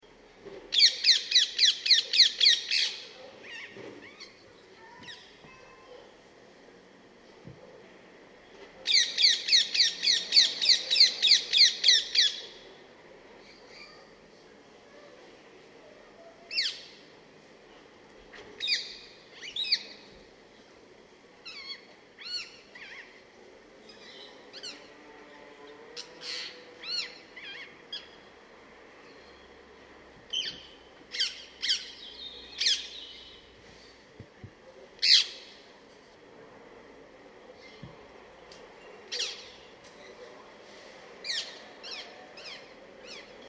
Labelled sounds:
Rose-ringed Parakeet (Psittacula krameri)
- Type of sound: call
- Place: Genoa (near Genova), Città Metropolitana di Genova, Liguria, Italy
- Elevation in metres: 140
- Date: 2021-06-13 14:30